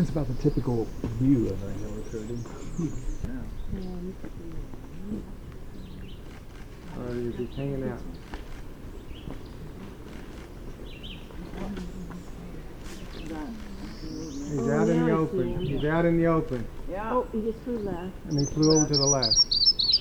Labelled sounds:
Yellow-throated Warbler (Setophaga dominica)
- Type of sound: song